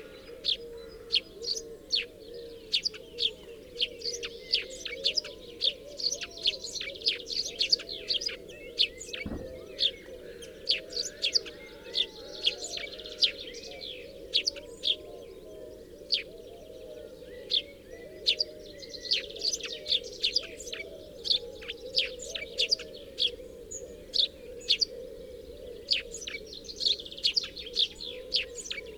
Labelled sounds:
Eurasian Tree Sparrow (Passer montanus)
- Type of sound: call